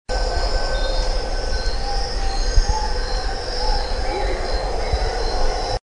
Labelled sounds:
Snethlage's Antpitta (Hylopezus paraensis)
- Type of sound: song
- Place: Tucuruí dam, right bank of the lake, Brazil
- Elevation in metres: 70
- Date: 2006-08-16 07:00
- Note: terra firme forest